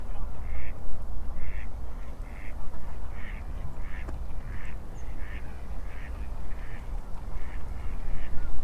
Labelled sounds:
Mallard (Anas platyrhynchos)
- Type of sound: alarm call
- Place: Scarborough District (near Eastfield), North Yorkshire, England, United Kingdom
- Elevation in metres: 30
- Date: 2023-01-12 11:30